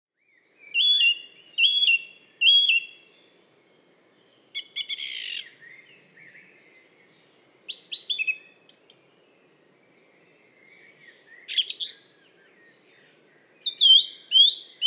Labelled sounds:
Song Thrush (Turdus philomelos)
- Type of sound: song
- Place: Sainte-Marie-de-Ré, Charente-Maritime, Nouvelle-Aquitaine, France
- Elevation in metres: 10
- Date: 2024-04-27 20:30